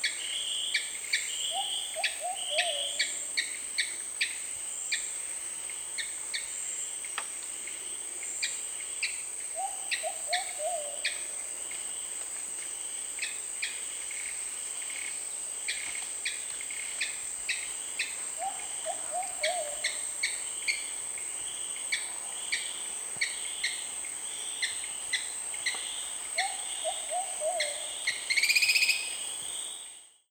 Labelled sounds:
White-eyed Tody-Tyrant (Hemitriccus zosterops)